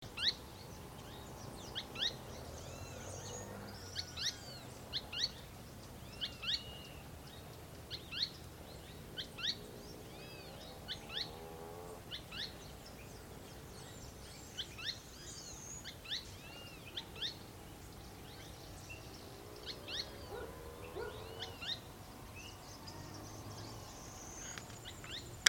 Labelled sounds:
Azara's Spinetail (Synallaxis azarae)
- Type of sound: song
- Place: Guatapé, Antioquia, Colombia
- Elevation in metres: 1900
- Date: 2014-01-06 07:44